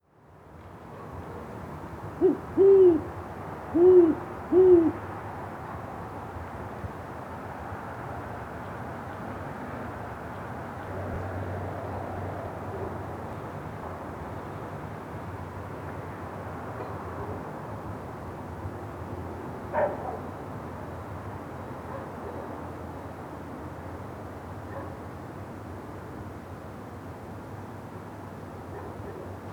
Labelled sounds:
Great Horned Owl (Bubo virginianus)
- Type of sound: song
- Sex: male
- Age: adult
- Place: Templeton, San Luis Obispo County, California, United States
- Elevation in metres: 260
- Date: 2019-12-09 18:00
- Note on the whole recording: I’m assuming this is a male: low pitch, few syllables. To skip ahead: 0:02.0 , 0:35.0 , 1:46.0 , 2:24.0 , 2:57.0 (a second owl heard overlapping here), 3:39.0 , 4:21.0 . He was singing from an oak tree in a residential area. I started recording after he started singing, and stopped before he finished